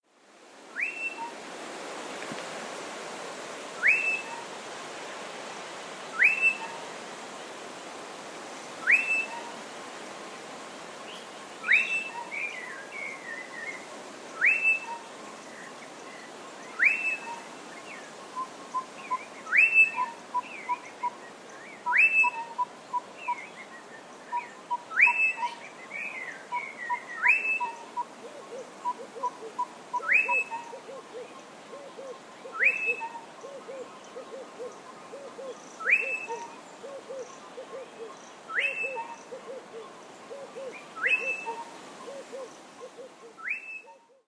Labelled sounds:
Southern Boubou (Laniarius ferrugineus)
- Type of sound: call
- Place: Gwalagwala Trail, St Lucia, KwaZulu-Natal, South Africa
- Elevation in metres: 20
- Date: 2016-11-28 06:00